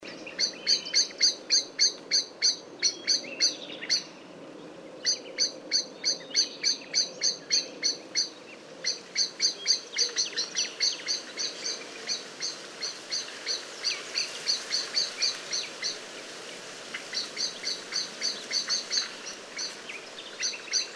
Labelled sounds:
Common Blackbird (Turdus merula)
- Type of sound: call
- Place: Ca n'Estruch, Esparreguera, Catalunya, Spain
- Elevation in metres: 130
- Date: 2019-06-14 21:40